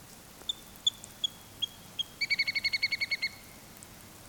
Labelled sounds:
Little Grebe (Tachybaptus ruficollis)
- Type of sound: nocturnal flight call
- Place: Raizeux, Yvelines, Île-de-France, France
- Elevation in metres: 130
- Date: 2021-04-05 04:00